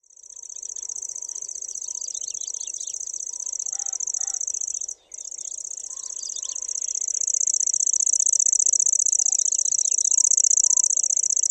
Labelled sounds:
Lanceolated Warbler (Locustella lanceolata)
- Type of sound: song
- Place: Muraviovka Park, Russian Federation
- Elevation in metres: 120
- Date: 2016-05-22 05:22